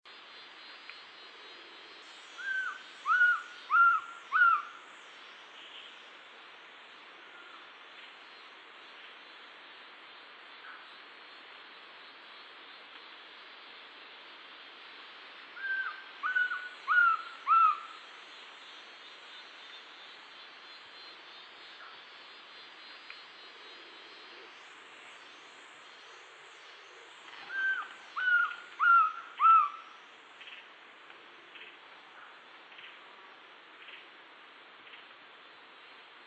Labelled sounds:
Black-throated Trogon (Trogon rufus)
- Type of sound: song
- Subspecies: muriciensis
- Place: Estação Ecológica de Murici, Murici, Alagoas, Brazil
- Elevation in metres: 600
- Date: 2017-10-29 13:00